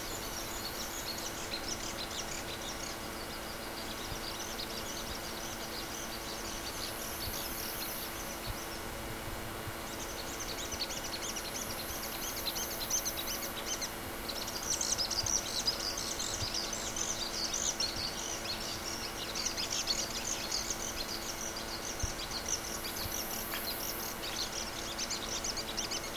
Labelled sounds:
Philippine Swiftlet (Aerodramus mearnsi)
- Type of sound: call